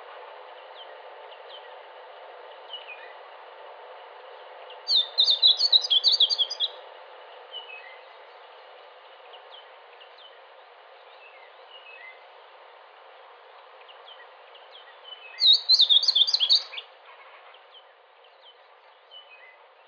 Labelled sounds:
Blue Bunting (Cyanocompsa parellina)
- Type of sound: song